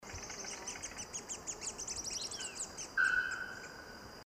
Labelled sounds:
Bay-ringed Tyrannulet (Phylloscartes sylviolus)
- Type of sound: dúo
- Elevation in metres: 200
- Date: 1996-09-06 9:30
- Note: dúo; se incluyen otras variantes (cortes) de la misma grabación de varios minutos de duración. Pareja en estrecho contacto, alimentándose a unos 15 m alto en copa de Peltophorum dubium